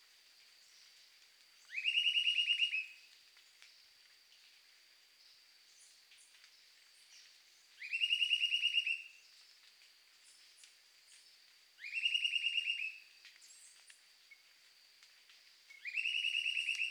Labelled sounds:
Grey-hooded Attila (Attila rufus)
- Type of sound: alarm call